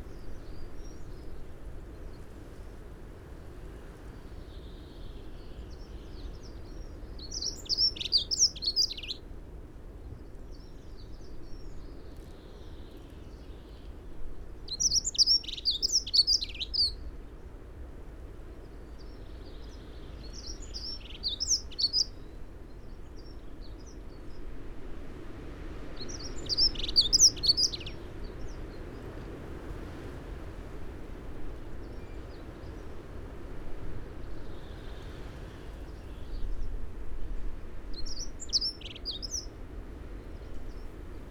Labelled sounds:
Dunnock (Prunella modularis)
- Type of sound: call